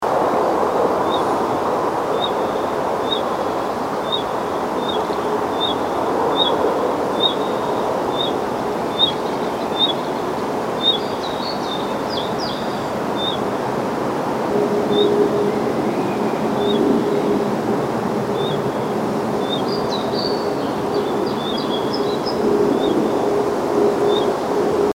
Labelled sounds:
Red-breasted Flycatcher (Ficedula parva)
- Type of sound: alarm call
- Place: Enköping Municipality, Uppsala län, Sweden
- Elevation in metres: 20
- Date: 2021-05-31 10:00